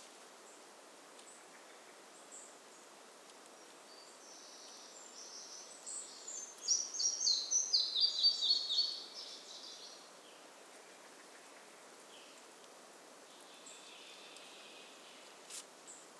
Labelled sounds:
Red-breasted Flycatcher (Ficedula parva)
- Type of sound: song